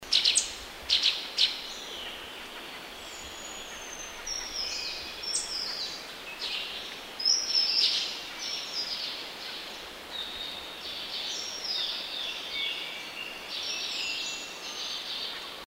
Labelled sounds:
Sultan Tit (Melanochlora sultanea)
- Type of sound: song
- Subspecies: sultanea
- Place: Tingtibi, Zhemgang, Bhutan
- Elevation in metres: 550
- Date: 2012-11-12 14:30